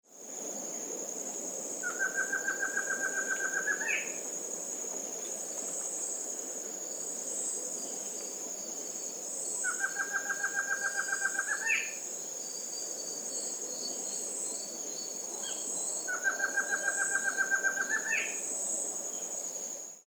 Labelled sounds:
Black-crowned Antshrike (Thamnophilus atrinucha)
- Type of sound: song
- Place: El Valle-Utría National Park Trail, Colombia
- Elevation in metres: 30
- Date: 2017-01-26 07:29
- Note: Presumably same individual featured in XC368241. Habitat: secondary forest